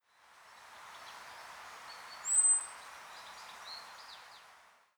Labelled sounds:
Common Blackbird (Turdus merula)
- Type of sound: alarm call
- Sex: male
- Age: adult
- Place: Tychy, Tychy, śląskie, Poland
- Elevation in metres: 260
- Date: 2020-06-08 07:00
- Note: City park, high pass filter 3000 Hz 6 dB, ZOOM H1n